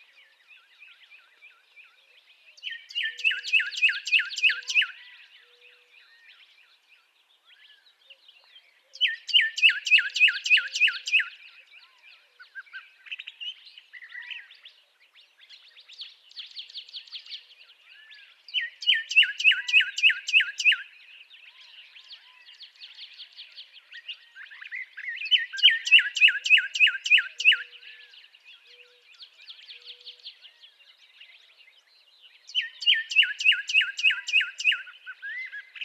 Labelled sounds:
Pyrrhuloxia (Cardinalis sinuatus)
- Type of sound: song